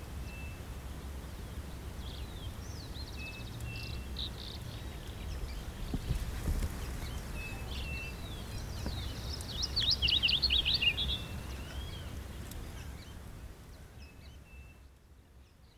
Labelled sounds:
Southern Yellowthroat (Geothlypis velata)
- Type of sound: song